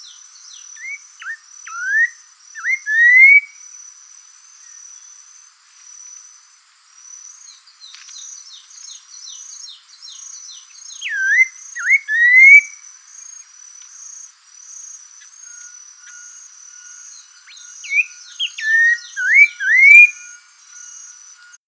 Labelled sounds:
Tanzanian Illadopsis (Illadopsis distans)
- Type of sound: song
- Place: Pugu Hills Nature Forest, Tanzania
- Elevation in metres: 216
- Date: 2021-04-26 18:01